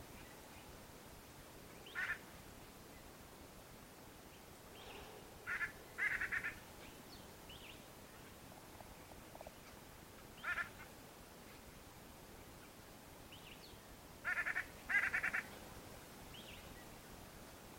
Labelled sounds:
Yellow-bellied Greenbul (Chlorocichla flaviventris)
- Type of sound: call